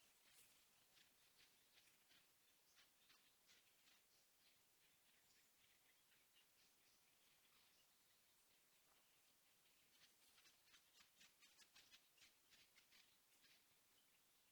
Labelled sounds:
Eurasian Reed Warbler (Acrocephalus scirpaceus)
- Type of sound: song